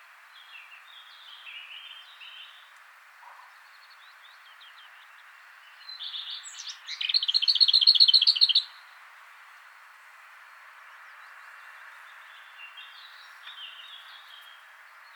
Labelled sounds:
Lesser Whitethroat (Curruca curruca)
- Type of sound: song